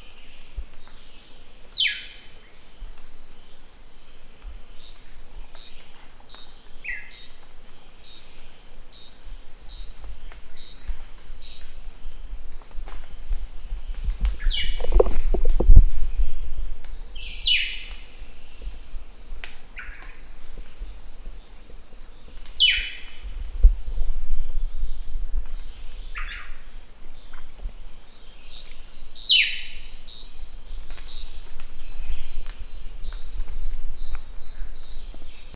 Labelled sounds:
Pearly-eyed Thrasher (Margarops fuscatus)
- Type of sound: song